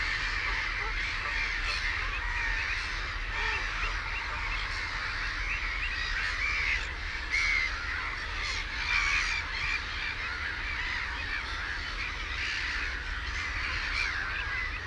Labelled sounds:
Black-headed Gull (Chroicocephalus ridibundus)
- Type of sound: call, flight call
- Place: Suffolk Coastal District, Suffolk, England, United Kingdom
- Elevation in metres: 0
- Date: 2005-04-26 06:40